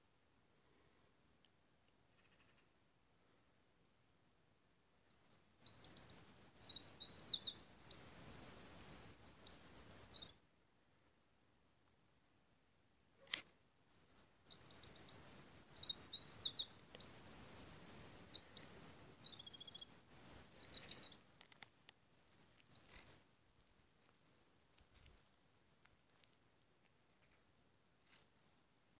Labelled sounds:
Eurasian Wren (Troglodytes troglodytes)
- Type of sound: song